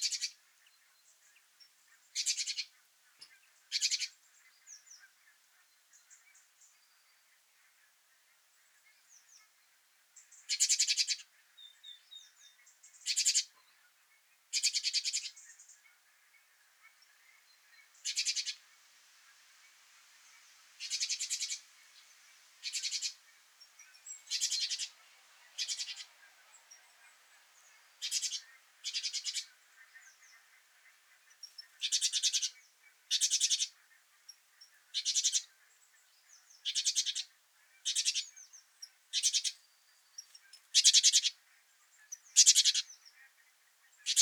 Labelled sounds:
Great Tit (Parus major)
- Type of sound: alarm call